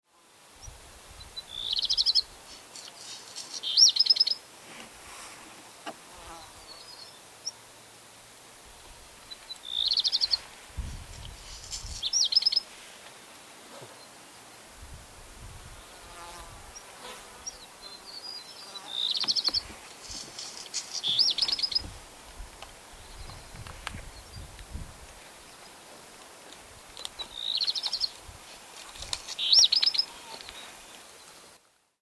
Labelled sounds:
Black Redstart (Phoenicurus ochruros)
- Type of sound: call
- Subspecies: ochruros
- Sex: male
- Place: Uludag, Turkey
- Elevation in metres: 2120
- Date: 2007-05-05 10:30